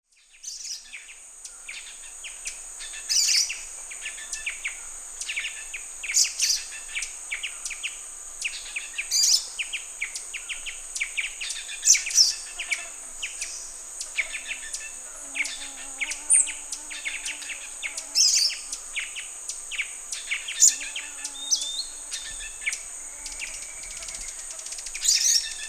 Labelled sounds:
Yellow-bellied Dacnis (Dacnis flaviventer)
- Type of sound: chamado
- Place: Tabajara - Igarapé do Marmelo - MD do Machado, Brazil
- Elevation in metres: 100
- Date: 2018-07-04 12:15